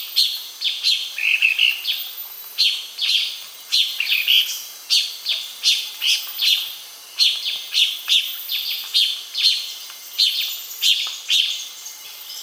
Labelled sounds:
Abbott's Babbler (Malacocincla abbotti)
- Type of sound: call